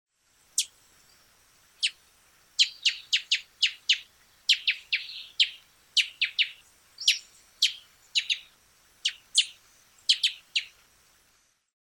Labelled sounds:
Brazilian Tanager (Ramphocelus bresilia)
- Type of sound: call
- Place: Praia do Felix, Ubatuba, Sao Paulo, Brazil
- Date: 2004-02-16